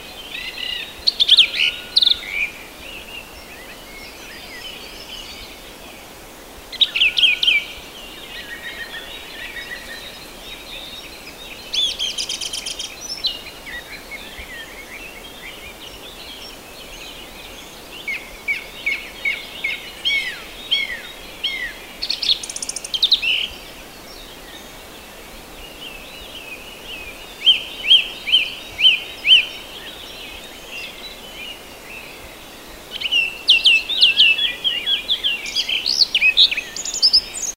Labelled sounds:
Song Thrush (Turdus philomelos)
- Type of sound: song